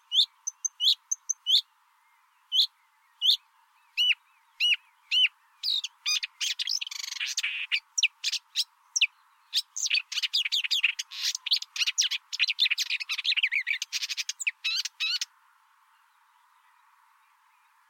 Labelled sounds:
Marsh Warbler (Acrocephalus palustris)
- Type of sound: song